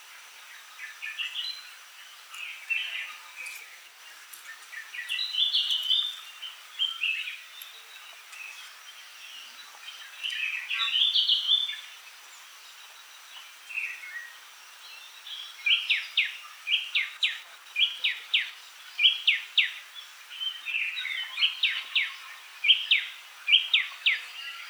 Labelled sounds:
Black-and-white Shrike-flycatcher (Bias musicus)
- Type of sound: call, song
- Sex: female, male
- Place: Bunyangabu, Kabarole, Western Region, Uganda
- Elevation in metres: 1300
- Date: 2015-03-04 11:45
- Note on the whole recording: Male singing from an exposed perch under the canopy with female calling nearby. Habitat: secondary evergreen forest